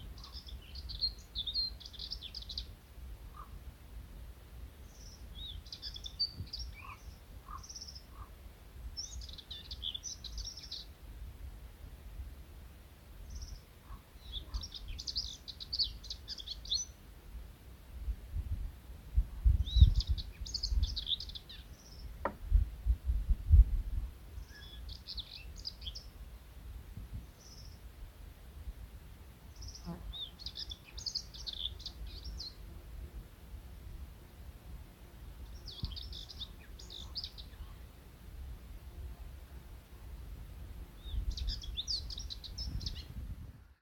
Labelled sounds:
Western Subalpine Warbler (Curruca iberiae)
- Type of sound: song